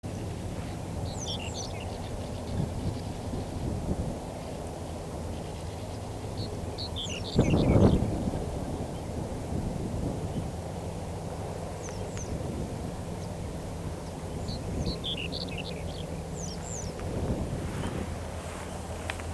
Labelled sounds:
Red-headed Bunting (Emberiza bruniceps)
- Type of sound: song
- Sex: male
- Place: Kazaly District, Kyzylorda Province, Kazakhstan
- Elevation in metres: 90
- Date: 2014-05-16 05:30